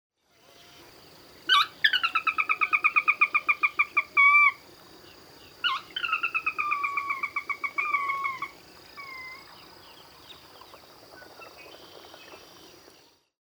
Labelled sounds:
Sora (Porzana carolina)
- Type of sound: call
- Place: Viera Wetlands, Florida, United States
- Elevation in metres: 10
- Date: 2014-02-27 10:21
- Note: three called from marsh (cattails)